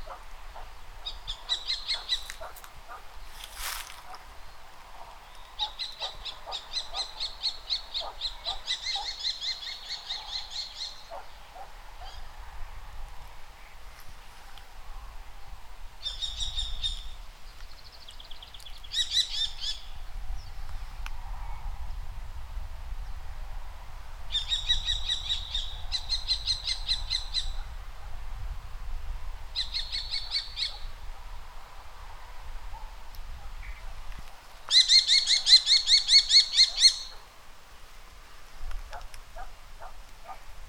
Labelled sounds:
Common Kestrel (Falco tinnunculus)
- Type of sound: alarm call